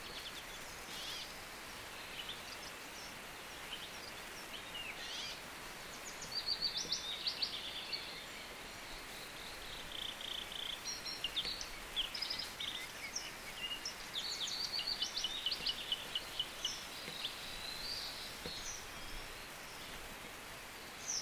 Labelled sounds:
Bluethroat (Luscinia svecica)